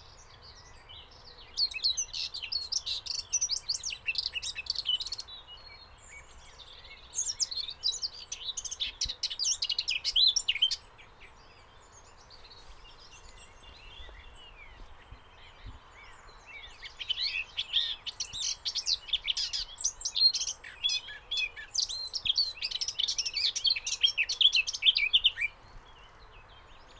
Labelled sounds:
Eurasian Blackcap (Sylvia atricapilla)
- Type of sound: song